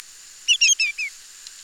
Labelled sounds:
Greater Yellowlegs (Tringa melanoleuca)
- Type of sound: flight call
- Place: Minatitlan, refineria de SAnta Alejandrina, Veracruz, Mexico
- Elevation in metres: 40
- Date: 2019-02-08 10:30
- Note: wildtronics mono amplified Tascam DR05 audacity, normalized at -2 Db bird banded in 2012